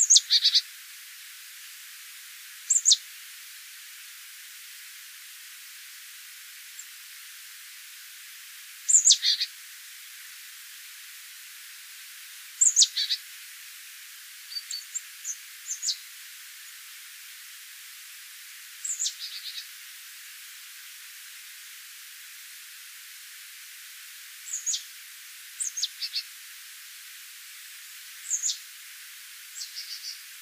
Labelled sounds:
Marsh Tit (Poecile palustris)